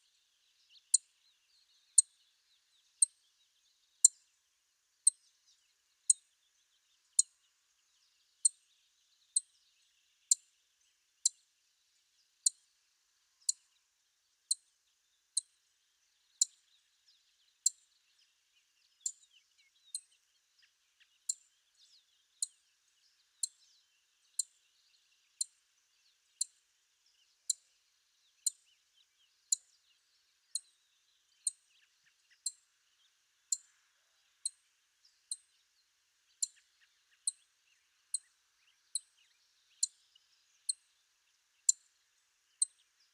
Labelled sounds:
Striped Sparrow (Oriturus superciliosus)
- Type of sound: alarm call